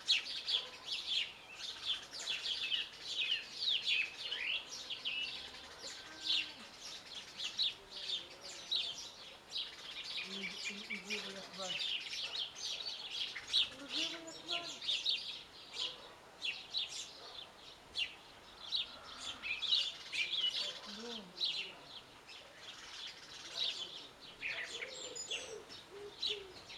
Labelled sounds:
Song Thrush (Turdus philomelos)
- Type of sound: song